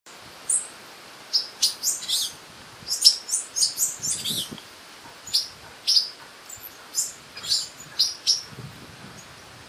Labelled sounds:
Silver-beaked Tanager (Ramphocelus carbo)
- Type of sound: song
- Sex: male
- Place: Rio Claro region, Poconé, Mato Grosso, Brazil
- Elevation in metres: 120
- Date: 2017-10-17 11:11